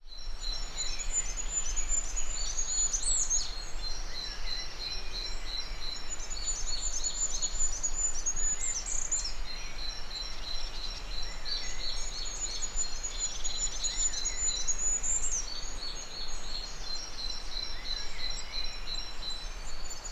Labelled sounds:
Goldcrest (Regulus regulus)
- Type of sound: song
- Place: Yarner Wood, Dartmoor, Devon, United Kingdom
- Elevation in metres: 220
- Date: 2015-04-15 07:00